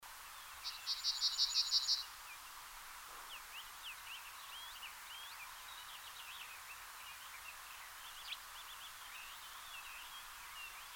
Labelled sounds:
Yellowhammer (Emberiza citrinella)
- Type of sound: song
- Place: Meadow Nannhofen, Oberbayern, Bayern, Germany
- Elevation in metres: 550
- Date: 2017-05-22 07:00